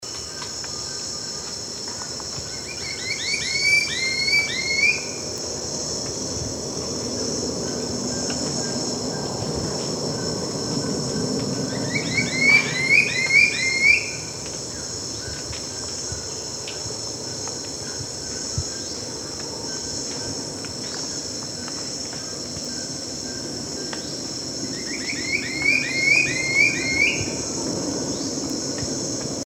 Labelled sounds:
Red-billed Scythebill (Campylorhamphus trochilirostris)
- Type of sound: song
- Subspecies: napensis
- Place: Orellana: 'Maxus' road km 37 (27 km SSE Pompeya), Ecuador
- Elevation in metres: 250
- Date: 1994-07-07 08:30